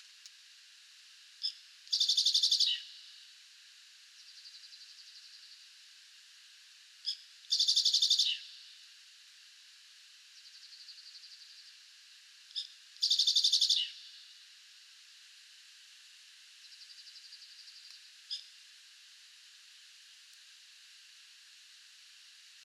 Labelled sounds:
Canyon Towhee (Melozone fusca)
- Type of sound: dawn song